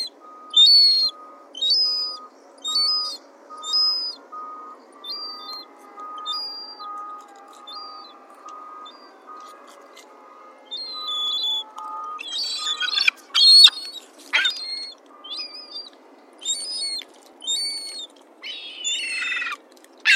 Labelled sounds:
European Herring Gull (Larus argentatus)